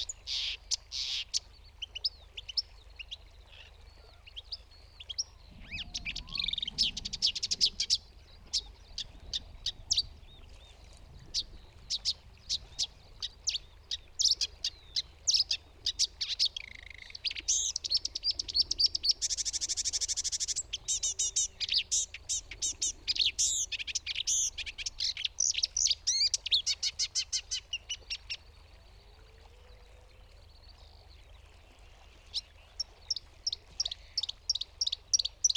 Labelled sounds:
Marsh Warbler (Acrocephalus palustris)
- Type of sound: song